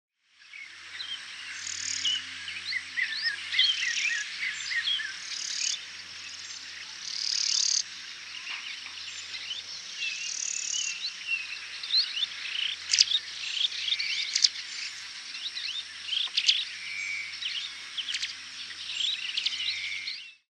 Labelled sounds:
Winding Cisticola (Cisticola marginatus)